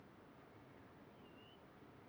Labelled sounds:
Grey Plover (Pluvialis squatarola)
- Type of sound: flight call
- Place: Trédrez-Locquémeau, Côtes-d'Armor, Bretagne, France
- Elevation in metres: 10
- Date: 2019-04-26 05:30